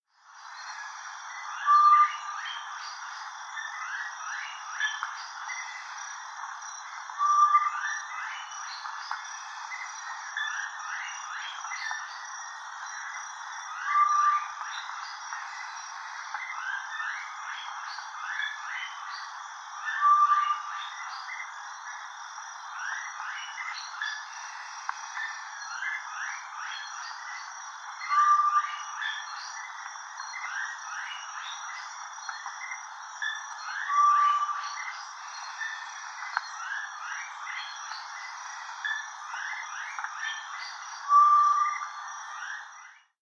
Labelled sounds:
Grey Tinamou (Tinamus tao)
- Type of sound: call
- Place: Nirgua area, San Felipe, Venezuela
- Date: 2007-08-15 18:00
- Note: ID certainty 100%. (Archiv. tape 511 side A track 122 seq. A)